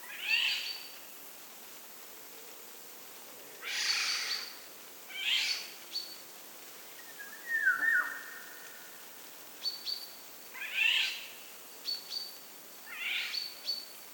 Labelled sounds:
Eurasian Golden Oriole (Oriolus oriolus)